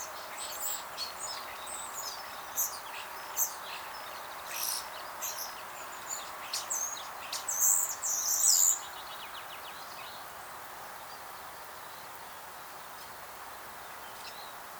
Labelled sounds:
Common Starling (Sturnus vulgaris)